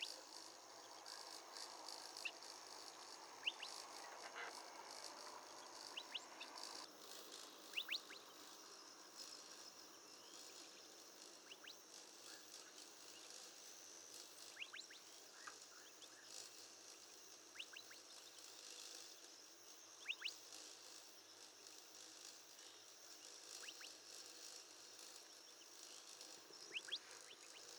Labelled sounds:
Curve-billed Thrasher (Toxostoma curvirostre)
- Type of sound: call